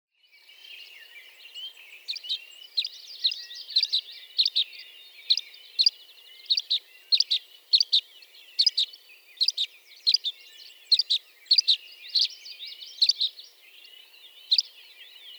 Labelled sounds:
Tree Swallow (Tachycineta bicolor)
- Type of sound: dawn song
- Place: Weld, Franklin, Maine, United States
- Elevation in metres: 320
- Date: 2012-05-25 07:55
- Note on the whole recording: singing from telephone wire along road